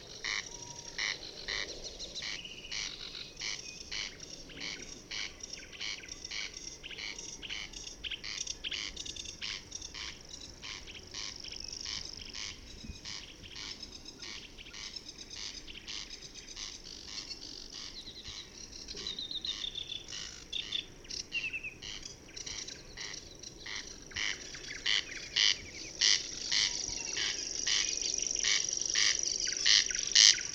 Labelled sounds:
Corn Crake (Crex crex)
- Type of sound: song